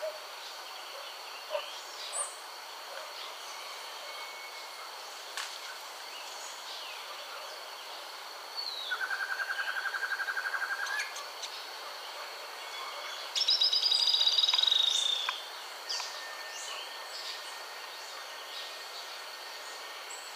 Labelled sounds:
Southern Beardless Tyrannulet (Camptostoma obsoletum)
- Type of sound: song